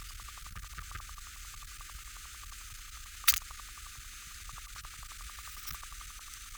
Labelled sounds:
Poecilimon jonicus
- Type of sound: calling song
- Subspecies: lobulatus
- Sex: male
- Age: adult
- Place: Preveza, Kanali bei Preveza, Greece
- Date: 1980-06-13
- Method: studio recording
- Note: Filename: pojo8069.wav; tape no.: U16/80r